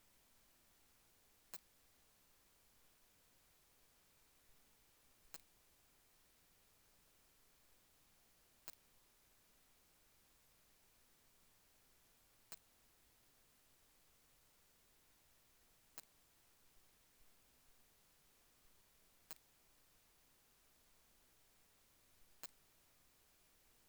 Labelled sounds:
Bellied Bright Bush-cricket (Poecilimon thoracicus)
- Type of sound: ? calling song